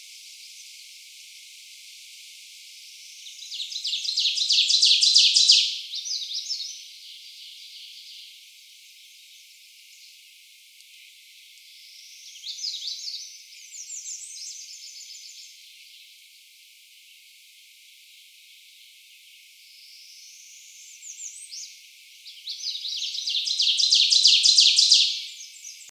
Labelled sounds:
Ovenbird (Seiurus aurocapilla)
- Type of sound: song